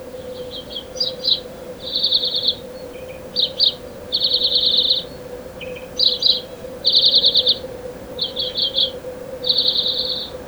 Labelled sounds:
European Greenfinch (Chloris chloris)
- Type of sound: song
- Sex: male
- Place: Arrondissement de Lyon (near Champagne-au-Mont-d'Or), Rhône, Auvergne-Rhône-Alpes, France
- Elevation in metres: 280
- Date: 2024-02-29 07:30